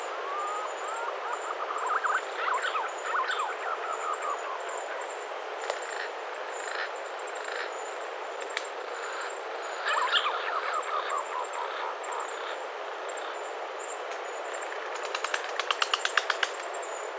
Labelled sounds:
Pink-necked Green Pigeon (Treron vernans)
- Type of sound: song
- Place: Riau Archipelago (coordinates not specific), Indonesia
- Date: 2020-01-24 15:47